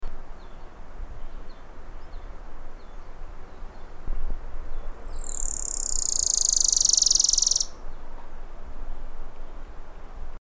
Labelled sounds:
Buff-barred Warbler (Phylloscopus pulcher)
- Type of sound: song
- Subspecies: pulcher
- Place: Ganggongling Pass, Jiuzhaigou-Songpan highway, Sichuan, China
- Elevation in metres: 3600
- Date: 2012-05-26 09:00
- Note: Single song phrase but bird making it not seen. This species was fairly common at this site. Pine forest